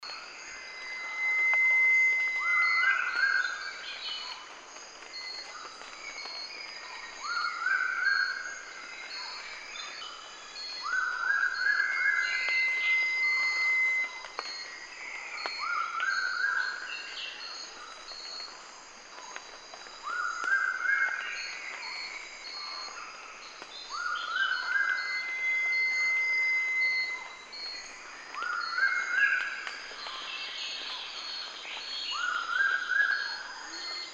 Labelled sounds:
Glossy-mantled Manucode (Manucodia ater)
- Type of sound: song
- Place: Kwatu Lodge (clearing location), Ketu River (Elevala River tributary), Western Province, Papua New Guinea
- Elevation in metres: 40
- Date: 2015-07-25 06:19